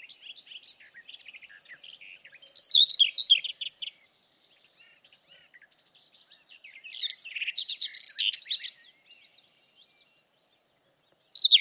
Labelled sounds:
Common Whitethroat (Curruca communis)
- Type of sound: song